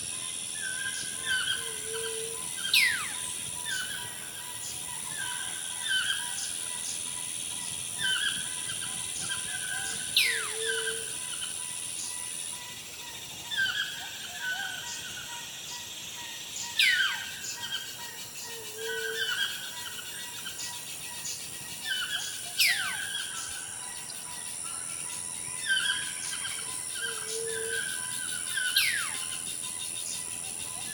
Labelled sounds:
Cocoa Woodcreeper (Xiphorhynchus susurrans)
- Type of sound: call
- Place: Bahía Drake, Puntarenas, Costa Rica
- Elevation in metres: 40
- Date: 2020-01-24 07:30
- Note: loud "keow!" that repeats several times in foreground